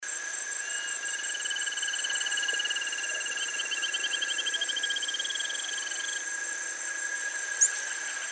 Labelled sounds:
Ocellated Crake (Micropygia schomburgkii)
- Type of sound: call
- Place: Moyobamba, Moyobamba Province, San Martin, Peru
- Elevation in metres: 850
- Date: 2014-10-04 17:00
- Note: Response to playback from an unseen bird (probably the same one as in XC201387), with Synallaxis hypospodia following immediately, in dry grass with some shrubs. A locality shown to us by local guide Carlos Altamirano